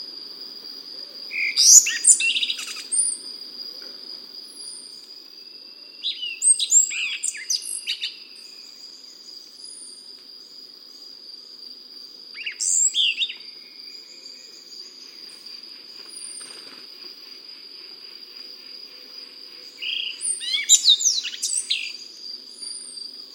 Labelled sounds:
Rufous-brown Solitaire (Cichlopsis leucogenys)
- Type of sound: song
- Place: RPPN Serra Bonita, Camacan, Bahia., Brazil
- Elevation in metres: 850
- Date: 2017-03-24 08:00